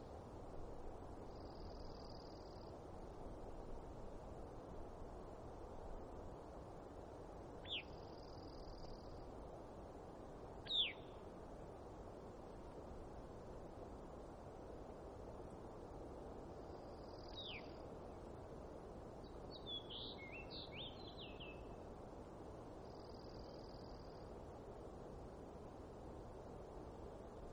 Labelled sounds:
Grey-cheeked Thrush (Catharus minimus)
- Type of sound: song